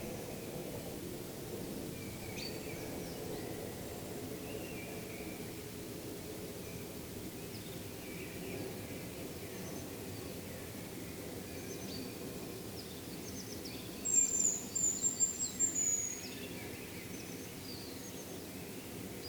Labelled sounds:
Hazel Grouse (Tetrastes bonasia)
- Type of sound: song